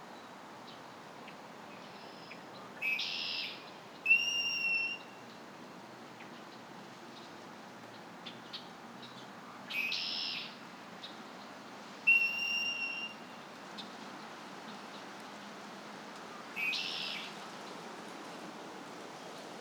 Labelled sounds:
Red-winged Blackbird (Agelaius phoeniceus)
- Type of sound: call